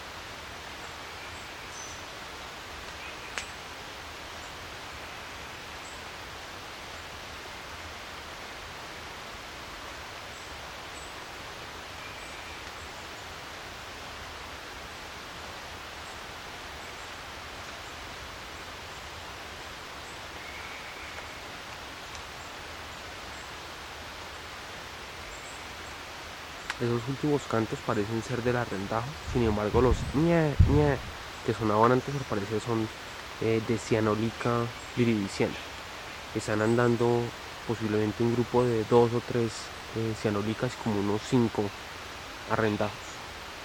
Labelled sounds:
Southern Mountain Cacique (Cacicus chrysonotus)
- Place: Vereda Carrizal, Sisavita, Colombia
- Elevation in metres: 2380
- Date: 2002-03-28